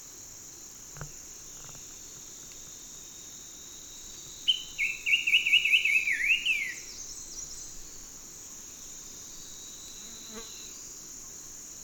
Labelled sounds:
Rufous-backed Sibia (Leioptila annectens)